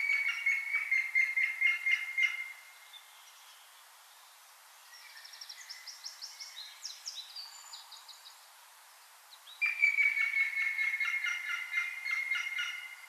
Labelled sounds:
Grey-headed Woodpecker (Picus canus)